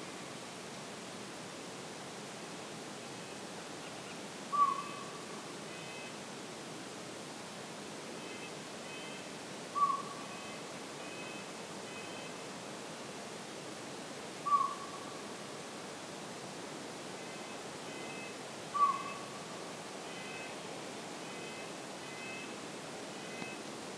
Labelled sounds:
Northern Pygmy Owl (Glaucidium californicum)
- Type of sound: call